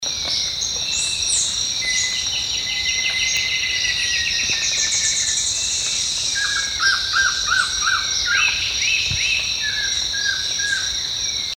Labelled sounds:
Chestnut-shouldered Antwren (Euchrepomis humeralis)
- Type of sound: song
- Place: Pastaza: Churunalpi, 5 km N Canelos, Ecuador
- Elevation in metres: 600
- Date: 1996-09-14